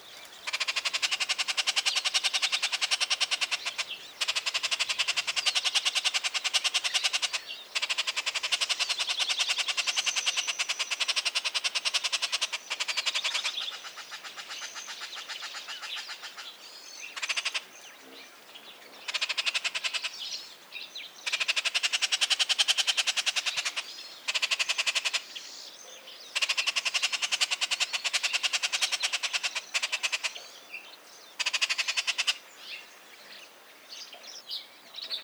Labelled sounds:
Bullock's Oriole (Icterus bullockii)
- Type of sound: rattle